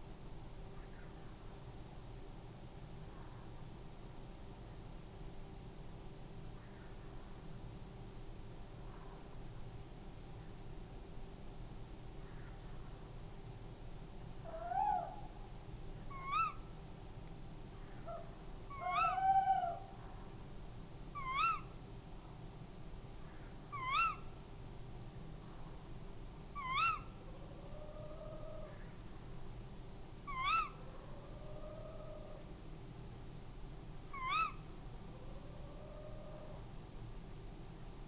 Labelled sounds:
Tawny Owl (Strix aluco)